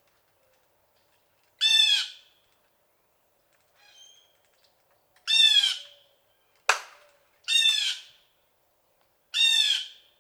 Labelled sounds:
Blue Jay (Cyanocitta cristata)